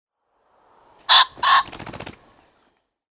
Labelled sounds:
Common Pheasant (Phasianus colchicus)
- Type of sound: call
- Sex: male
- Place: Stange, Hedmark, Norway
- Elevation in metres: 150
- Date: 2017-04-14 14:13